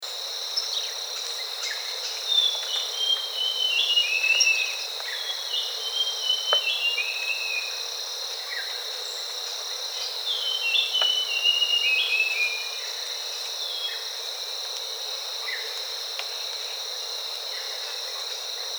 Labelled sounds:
Streak-breasted Fantail (Rhipidura dedemi)
- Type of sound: call, song
- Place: Seram: Trans Seram Highway, top of pass, Indonesia
- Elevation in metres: 1200
- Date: 2012-08-25 09:00